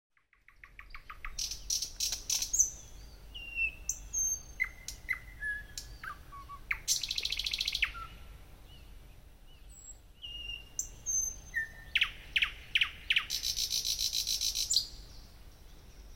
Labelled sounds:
Thrush Nightingale (Luscinia luscinia)
- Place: Tartu, Tartu City, Tartu maakond, Estonia
- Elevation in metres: 40
- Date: 2021-06-07 23:30
- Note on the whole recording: Unmodified City forest Night with sun glow